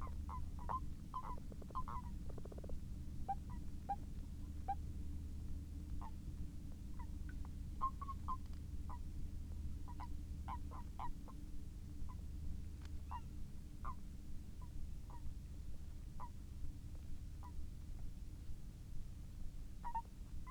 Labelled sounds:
Common Toad (Bufo bufo)
- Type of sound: advertisement call